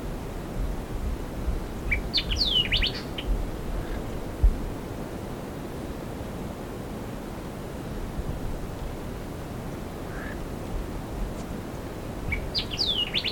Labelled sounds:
White-eyed Vireo (Vireo griseus)
- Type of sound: song